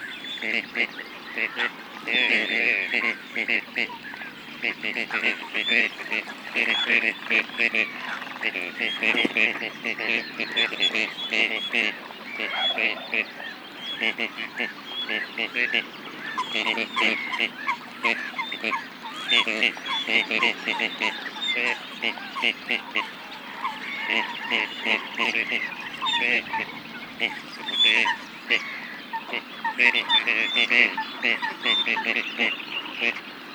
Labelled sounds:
Gadwall (Mareca strepera)